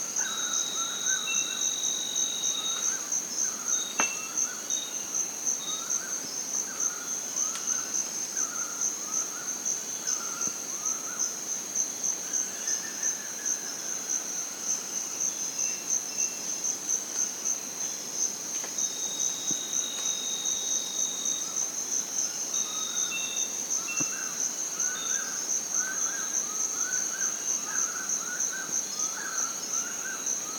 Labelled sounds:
Collared Puffbird (Bucco capensis)
- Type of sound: song